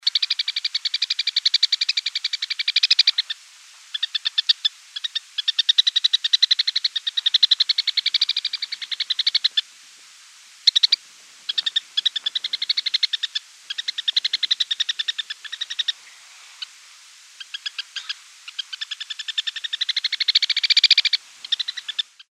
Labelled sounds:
Buff-breasted Earthcreeper (Upucerthia validirostris)
- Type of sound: song
- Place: PN Lauca, XV Region, Chile
- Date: 2003-02-17